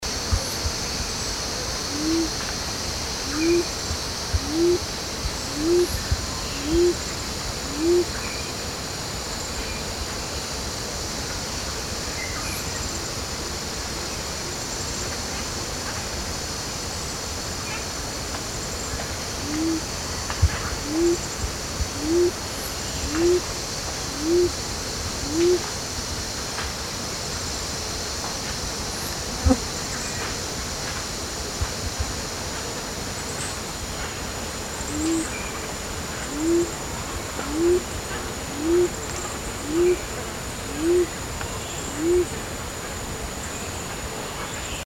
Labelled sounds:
Superb Fruit Dove (Ptilinopus superbus)
- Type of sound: song
- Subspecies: superbus
- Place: Mt Austen, Guadalcanal, Solomon Islands
- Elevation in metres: 360
- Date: 2006-12-10 09:00
- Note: Tape ref. B 586-594